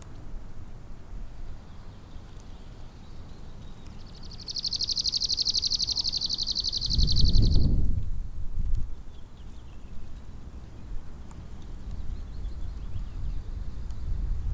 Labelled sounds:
Arctic Warbler (Phylloscopus borealis)
- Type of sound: song